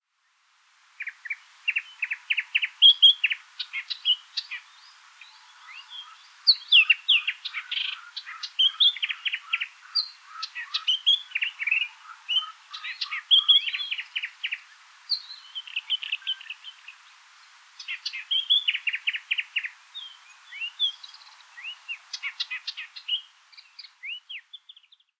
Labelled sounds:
Chestnut-vented Warbler (Curruca subcoerulea)
- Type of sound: call
- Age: adult
- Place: City of Matlosana, Southern DC, North West, South Africa
- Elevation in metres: 1400
- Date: 2019-11-30 06:00
- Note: Bird calling from thick bush with mimicking